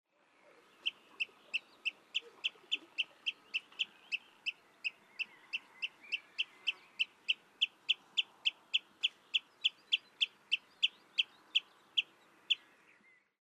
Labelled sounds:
Wood Sandpiper (Tringa glareola)
- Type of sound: call
- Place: Siemianówka Reservoir, Podlaskie Voivodeship, Poland
- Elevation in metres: 140
- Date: 2017-06-09 20:00